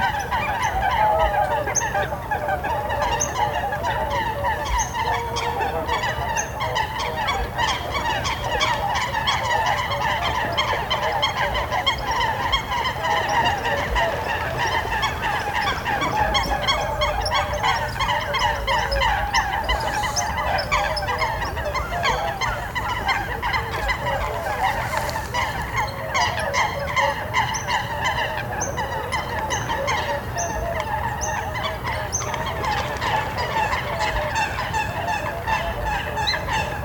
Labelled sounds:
Whooper Swan (Cygnus cygnus)
- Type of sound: call